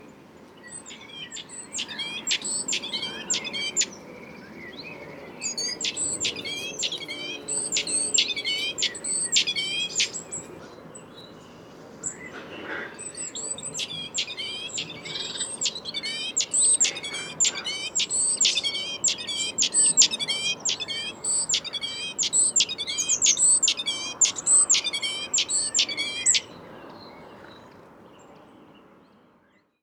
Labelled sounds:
Great Tit (Parus major)
- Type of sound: subsong
- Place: Chassey, Côte-d'Or, Bourgogne-Franche-Comté, France
- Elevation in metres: 320
- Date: 2022-03-02 16:30